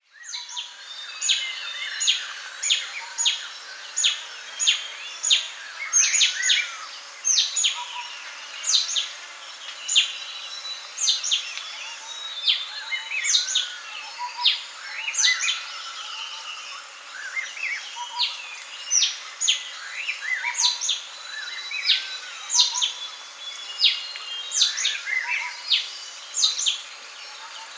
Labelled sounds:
Mountain Bulbul (Ixos mcclellandii)
- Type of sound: call
- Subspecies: tickelli
- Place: KM34.5 Ridge Fork, Doi Inthanon National Park, Thailand
- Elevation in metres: 1600
- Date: 2021-03-25 06:57